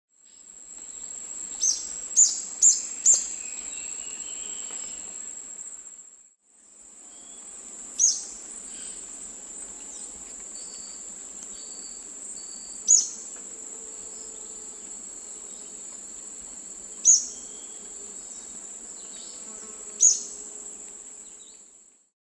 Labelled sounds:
Yellow-margined Flatbill (Tolmomyias flavotectus)
- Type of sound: call, song, song and call
- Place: Esmeraldas: Playa de Oro, village and vicinity, Río Santiago, Ecuador
- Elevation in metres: 60
- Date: 1996-09-26